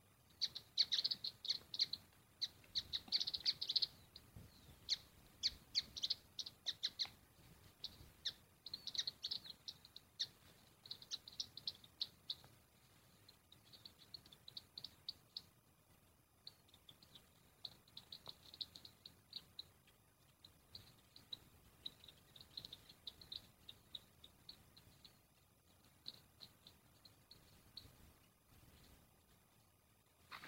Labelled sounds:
White-throated Tyrannulet (Mecocerculus leucophrys)
- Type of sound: song